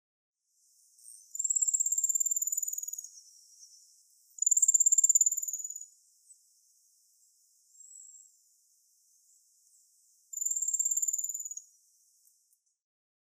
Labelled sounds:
Olivaceous Piculet (Picumnus olivaceus)
- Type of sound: song
- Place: Área urbana de la ciudad de Ibagué, Barrio el Pedregal, Ibagué, Tolima, Colombia
- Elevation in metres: 1000
- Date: 2016-07-23 06:40
- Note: Dos individuos en grabación Grabación realizada en el marco del Proyecto "Efectos del ruido antropogénico sobre las características vocales en aves urbanas de la ciudad de Ibagué: diagnóstico del ruido y bioindicación", desarrollado por la Universidad de Ibague